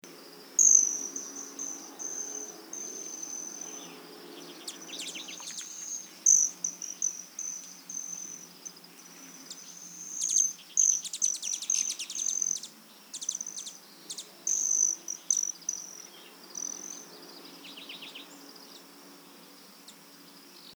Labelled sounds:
Broad-tailed Hummingbird (Selasphorus platycercus)
- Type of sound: call, song
- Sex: female, male
- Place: Cheyenne Mountain State Park, El Paso County, Colorado, United States
- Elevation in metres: 2000
- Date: 2017-06-02 07:55